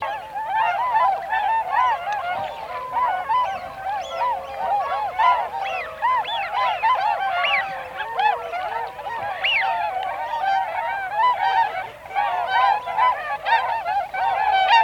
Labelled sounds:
Tundra Swan (Cygnus columbianus)
- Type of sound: call, flight call
- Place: Ouse Washes, Cambridgeshire, United Kingdom
- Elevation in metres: 0
- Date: 1987-02-01 08:00
- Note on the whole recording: flock, pre-flight & flight from roost